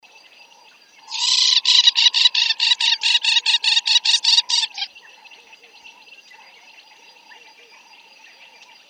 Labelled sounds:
African Jacana (Actophilornis africanus)
- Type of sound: song
- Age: adult
- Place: Madibeng (near Kgomo-Kgomo), Bojanala, North West, South Africa
- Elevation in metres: 1000
- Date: 2014-01-07 06:30